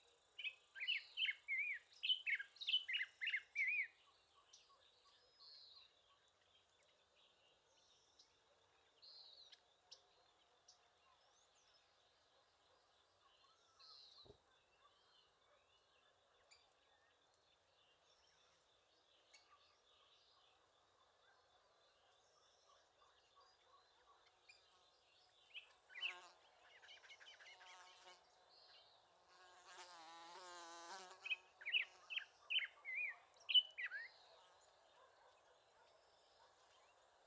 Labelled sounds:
Black-headed Grosbeak (Pheucticus melanocephalus)
- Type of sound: song